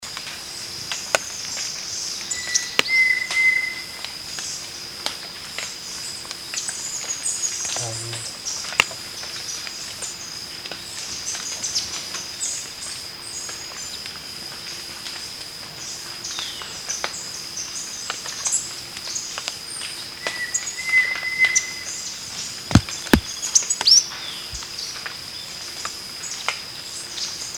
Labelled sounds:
White-bellied Antpitta (Grallaria hypoleuca)
- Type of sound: song
- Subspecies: castanea
- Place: Morona-Santiago: w-slope Cord. de Cutucú, Ecuador
- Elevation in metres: 1800
- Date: 2002-08-19 11:30